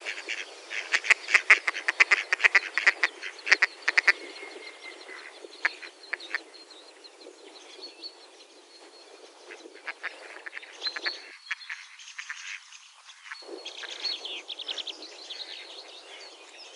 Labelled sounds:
Mallard (Anas platyrhynchos)
- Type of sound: flight call
- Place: Augsburg, Siebentischwald, Schiessplatzheide AAy, Germany
- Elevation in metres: 500
- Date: 2013-05-18 08:30
- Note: it were 3, 4 ducks flighing above mixed forest